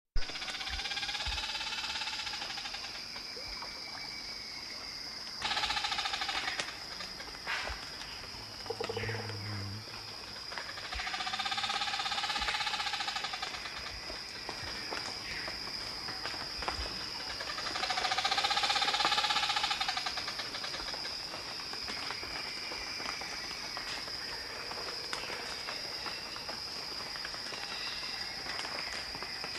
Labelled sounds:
Peruvian Recurvebill (Syndactyla ucayalae)
- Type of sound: song
- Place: Cocha Cashu, Madre de Dios, Peru
- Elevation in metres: 250
- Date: 2003-04-13